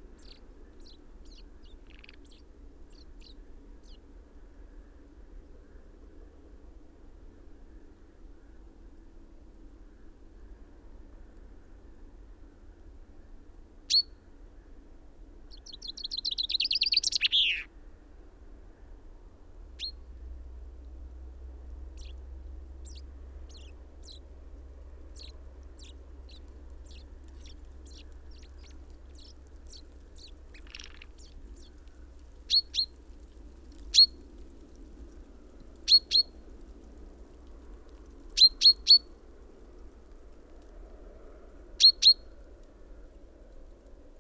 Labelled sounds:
Common Chaffinch (Fringilla coelebs)